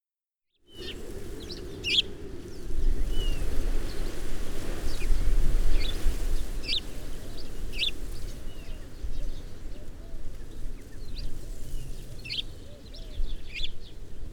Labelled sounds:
Eurasian Tree Sparrow (Passer montanus)
- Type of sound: call
- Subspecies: montanus
- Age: adult
- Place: Ryedale District, (near Helperthorpe), North Yorkshire, England, United Kingdom
- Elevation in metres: 80
- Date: 2020-03-10 05:36
- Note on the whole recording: Tree sparrow call ... parabolic dpa 4060s to MixPre3 ... not filtered ... background noise